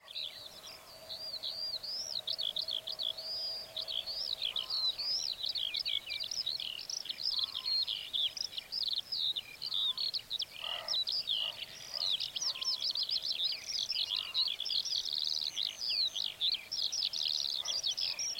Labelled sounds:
Eurasian Skylark (Alauda arvensis)
- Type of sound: song
- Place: Heidenheim (near Sontheim), Stuttgart, Baden-Wurttemberg, Germany
- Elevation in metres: 440
- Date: 2013-07-12 21:30
- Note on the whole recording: Farmland and meadows mixed- something giving loud in the background, maybe a deer or a similar wild animal